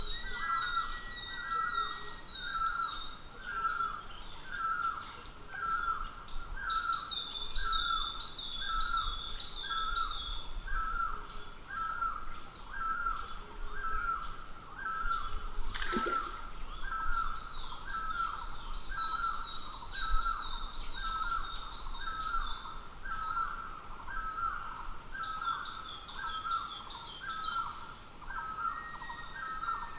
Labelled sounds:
Long-tailed Broadbill (Psarisomus dalhousiae)
- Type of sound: call
- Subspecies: dalhousiae
- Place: Wangdue Phodrang, Bhutan
- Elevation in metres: 1300
- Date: 2017-04-30 22:00